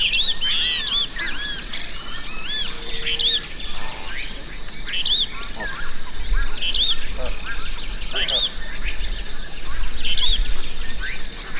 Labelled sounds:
Yellow-bellied Elaenia (Elaenia flavogaster)
- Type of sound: dawn song